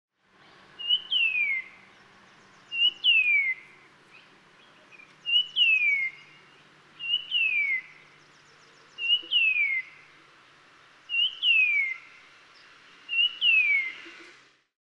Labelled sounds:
Puff-throated Babbler (Pellorneum ruficeps)
- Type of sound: song
- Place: Mohan area, Corbett NP buffer zone, Uttarakhand, India
- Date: 2019-04-09 06:30